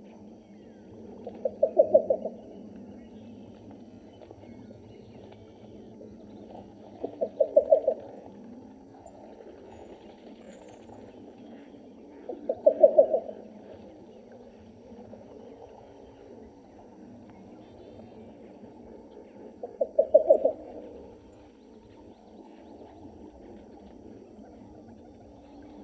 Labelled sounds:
Least Bittern (Ixobrychus exilis)
- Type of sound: song